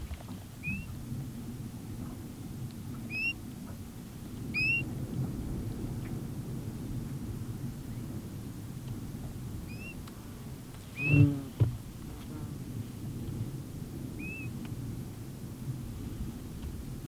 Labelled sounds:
Ant-eating Chat (Myrmecocichla formicivora)
- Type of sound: call
- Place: Mountain Zebra Park, Cradock, Eastern Cape, South Africa
- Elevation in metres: 1100
- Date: 2015-06-13 14:30
- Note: A group of these birds seen on a flat open plain near burrows of ground squirrels